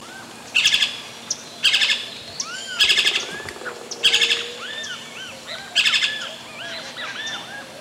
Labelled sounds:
Golden-cheeked Woodpecker (Melanerpes chrysogenys)
- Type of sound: call
- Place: Singayta, San Blas, Nayarit 50 -, Mexico
- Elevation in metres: 100
- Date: 2002-03-31 08:00